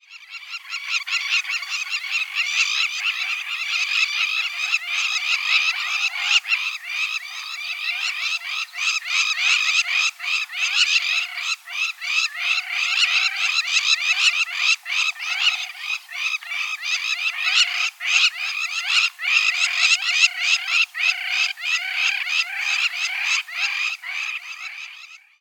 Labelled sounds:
Crowned Lapwing (Vanellus coronatus)
- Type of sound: flight call
- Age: adult
- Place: Maquassi Hills Local Municipality (near Witpoort), Southern DC, North West, South Africa
- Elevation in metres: 1400
- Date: 2020-12-18 07:00
- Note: Flock of about 12 to 15 birds wheeling around with agitation. There must have been a snake at their nests in the open field I found them